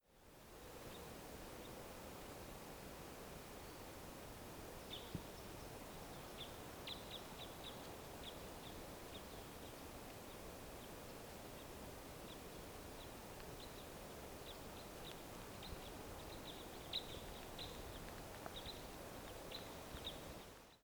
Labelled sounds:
Red Crossbill (Loxia curvirostra)
- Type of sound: flight call
- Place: Naturpark Stromberg-Heuchelberg, Baden-Württemberg, Germany
- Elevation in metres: 280
- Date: 2019-01-27 16:11
- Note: Type N8. At least 4 Crossbills in a patch of Fir forest, surrounded by mainly deciduous forest. Recorded for about 25 minutes. Most of the time they have been silent. Cut 2 of 6: Flying to another tree. High-pass filter 400 Hz 6 dB